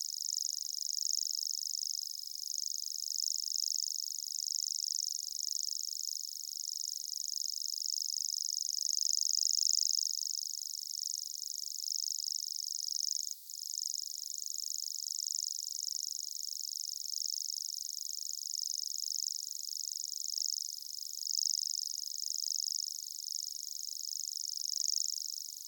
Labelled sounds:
Common Grasshopper Warbler (Locustella naevia)
- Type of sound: song